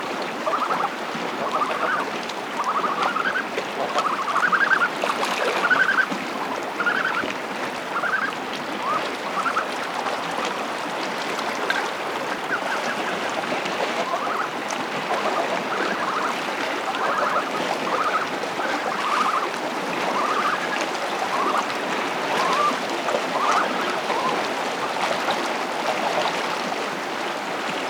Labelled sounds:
Common Eider (Somateria mollissima)
- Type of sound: begging call, call
- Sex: female
- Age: juvenile
- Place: Jökulsárlón, Iceland
- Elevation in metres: 0
- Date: 2018-08-08 06:00